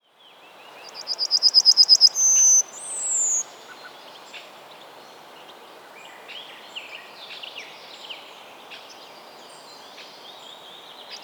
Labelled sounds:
Yellowhammer (Emberiza citrinella)
- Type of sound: call
- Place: Viikki-Vanhankaupunginlahti, Helsinki, Uusimaa, Finland
- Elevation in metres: 0
- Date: 2021-06-28 06:10
- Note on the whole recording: Classic singing